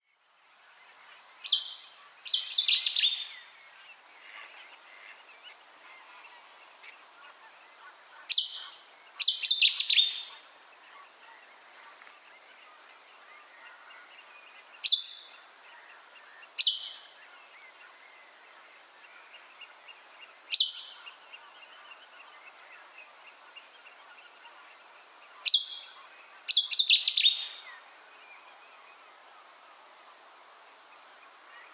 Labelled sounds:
Cetti's Warbler (Cettia cetti)
- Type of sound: song
- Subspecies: cetti
- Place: Schansweg, Texel, Noord-Holland, Netherlands
- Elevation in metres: 0
- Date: 2020-04-08 05:30